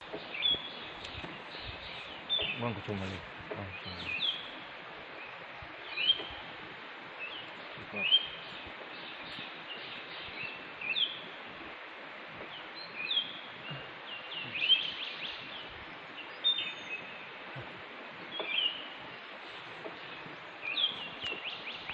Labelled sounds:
Kenrick's Starling (Poeoptera kenricki)
- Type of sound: call
- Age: adult
- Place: Napuru waterfalls Arusha, Tanzania
- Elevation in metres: 1800
- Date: 2022-01-08 10:45
- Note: on top of trees on the river valley